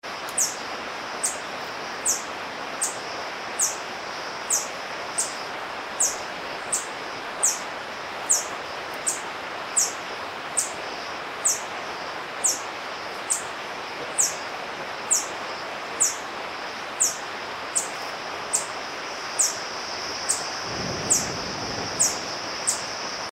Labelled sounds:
Violet Sabrewing (Campylopterus hemileucurus)
- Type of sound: song
- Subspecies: mellitus
- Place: Bosque de Paz Biological Reserve, Costa Rica
- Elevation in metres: 500
- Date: 2012-07-09
- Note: lekking? several birds seen here coming to the feeders and hanging out at the edge of the forest